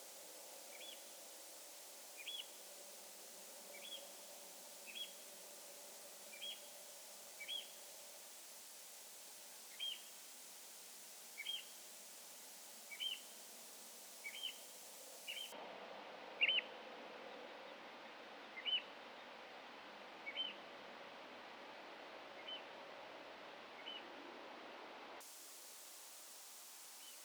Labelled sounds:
Eurasian Oystercatcher (Haematopus ostralegus)
- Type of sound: flight call, nocturnal flight call
- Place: Hov, Uppsala, Uppsala län, Sweden
- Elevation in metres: 30
- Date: 2021-04-21 03:02
- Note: Long distance. Amplified x-tra when wing beats sound appear. 7,5 wb/s